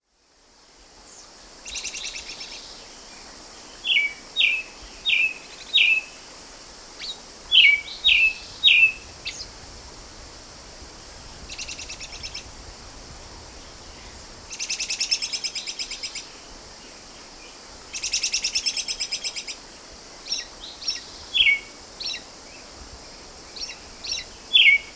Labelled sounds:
American Robin (Turdus migratorius)
- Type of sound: song
- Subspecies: propinquus
- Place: Garden Canyon, Huachuca Mtns, Cochise County, Arizona, United States
- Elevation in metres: 1800
- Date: 2022-06-05 10:19
- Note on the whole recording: Variety of vocal elements from the same individual